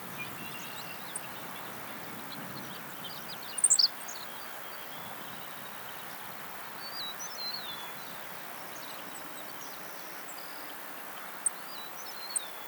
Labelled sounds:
Henslow's Sparrow (Centronyx henslowii)